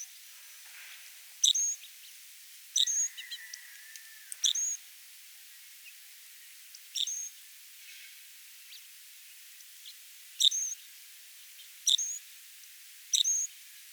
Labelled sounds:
Loggerhead Shrike (Lanius ludovicianus)
- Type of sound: song